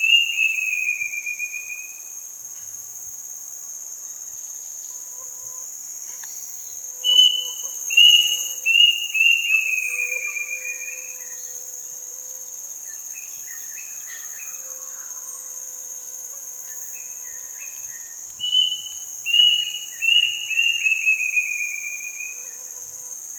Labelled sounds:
Plaintive Cuckoo (Cacomantis merulinus)
- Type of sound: song